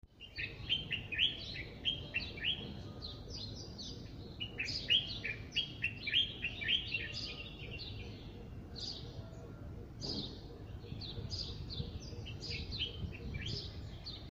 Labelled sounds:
Common Bulbul (Pycnonotus barbatus)
- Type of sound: song
- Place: Dakar, Guediawaye, Dakar Region, Senegal
- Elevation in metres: 20
- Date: 2018-01-28 07:30